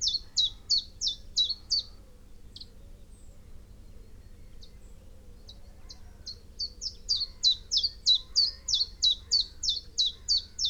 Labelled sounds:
Common Chiffchaff (Phylloscopus collybita)